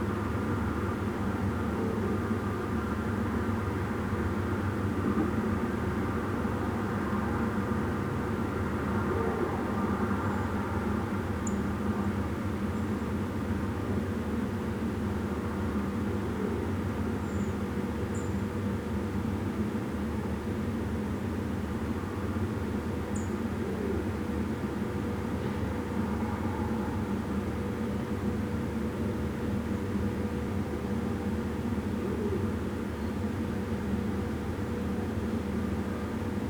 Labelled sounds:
Eurasian Eagle-Owl (Bubo bubo)
- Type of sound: song